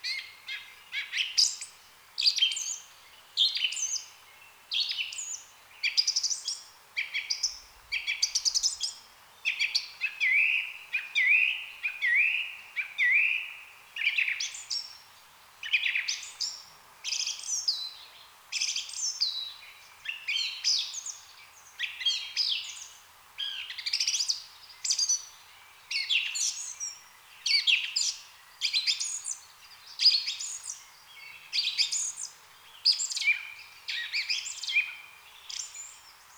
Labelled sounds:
Song Thrush (Turdus philomelos)
- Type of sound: song